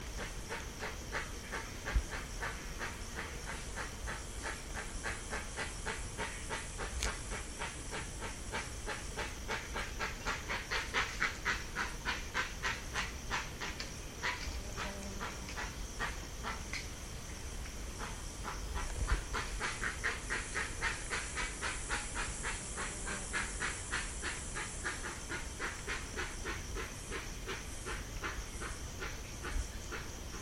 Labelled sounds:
Rusty-margined Guan (Penelope superciliaris)
- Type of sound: call
- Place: Reserva Ecológica de Guapiaçu, Brazil
- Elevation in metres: 30
- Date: 2010-12-27 08:13